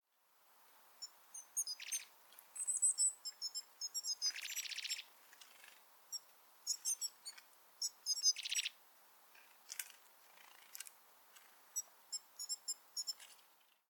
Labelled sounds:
Willow Tit (Poecile montanus)
- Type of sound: call
- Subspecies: borealis
- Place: Minde, Bergen, Vestland, Norway
- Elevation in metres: 90
- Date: 2021-11-28 12:25